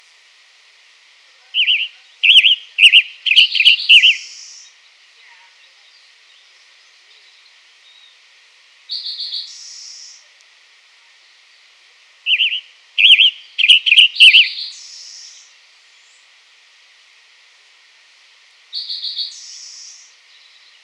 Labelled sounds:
Flame-colored Tanager (Piranga bidentata)
- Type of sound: song
- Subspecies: bidentata
- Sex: male
- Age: adult
- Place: Hereford, Cochise County, Arizona, United States
- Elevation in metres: 1800
- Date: 2020-05-22 06:42